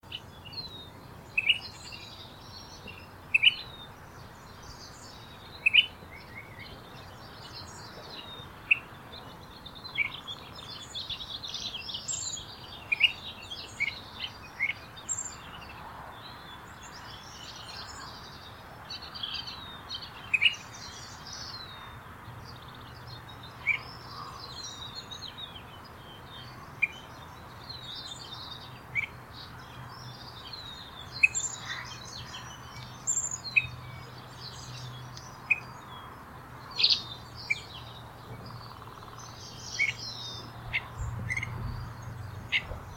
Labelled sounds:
Ash-throated Flycatcher (Myiarchus cinerascens)
- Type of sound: call
- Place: Putah Creek Riparian Area, Davis, Yolo Cty, California, United States
- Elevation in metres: 20
- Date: 2018-05-08 09:00